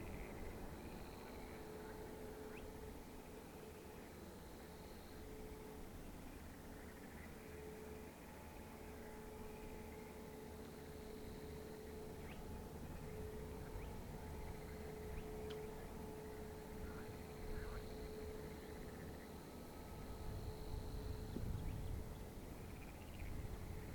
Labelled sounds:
Spotted Crake (Porzana porzana)
- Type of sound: song